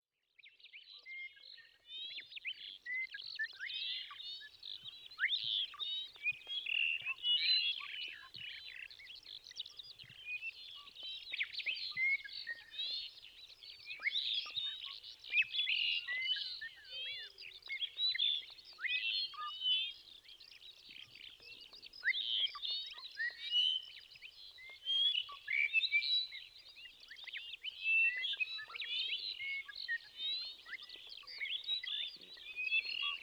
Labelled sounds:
Dupont's Lark (Chersophilus duponti)
- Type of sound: song
- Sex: male
- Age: adult
- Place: Tierra de Sepúlveda (near Carrascal del Río), Segovia, Castilla y León, Spain
- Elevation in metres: 1000
- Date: 2023-05-18 06:00
- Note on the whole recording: Singing from the air at dawn. The sound of the wings is heard ("wing clapping")